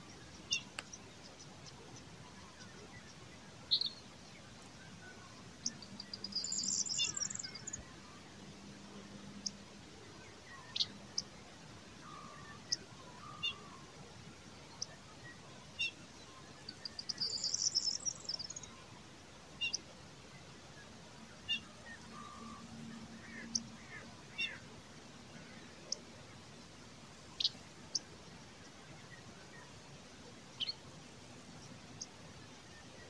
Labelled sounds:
Black-headed Bunting (Emberiza melanocephala)
- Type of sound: call